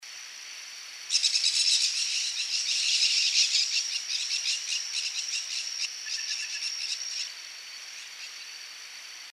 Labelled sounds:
Green-cheeked Parakeet (Pyrrhura molinae)
- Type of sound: call
- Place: Achira, Samaipata, Santa Cruz, Bolivia
- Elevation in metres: 1570
- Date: 2021-02-19 11:00
- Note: DCB 821-8